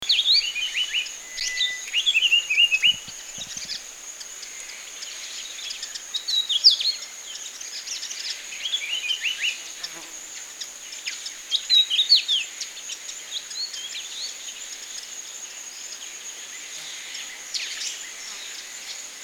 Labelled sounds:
Livingstone's Flycatcher (Erythrocercus livingstonei)
- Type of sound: song
- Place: Liwonde NP southern area, Machinga, Southern Region, Malawi
- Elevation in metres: 480
- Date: 2015-12-06 08:27